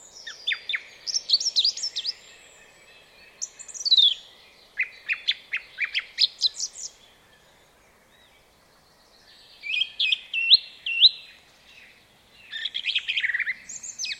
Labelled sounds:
Song Thrush (Turdus philomelos)
- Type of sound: song